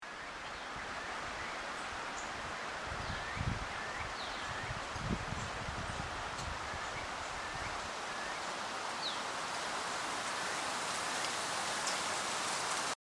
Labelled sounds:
Ruddy Foliage-gleaner (Automolus rubiginosus)
- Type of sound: song
- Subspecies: umbrinus
- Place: Río Chiquito (Hotel El Pital Highland), El Salvador
- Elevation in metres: 2300
- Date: 2013-12-22 08:00